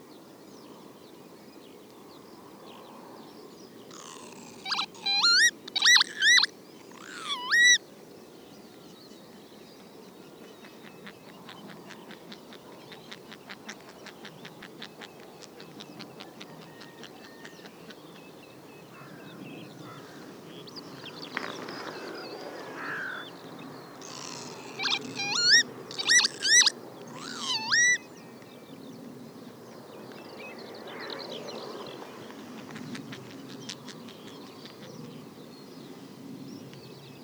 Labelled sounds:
Northern Lapwing (Vanellus vanellus)
- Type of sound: song